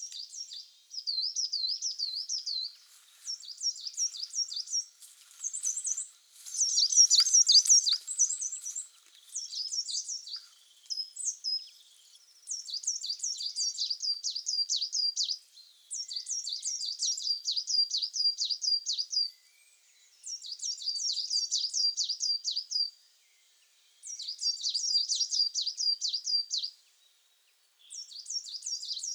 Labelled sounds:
Coal Tit (Periparus ater)
- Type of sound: song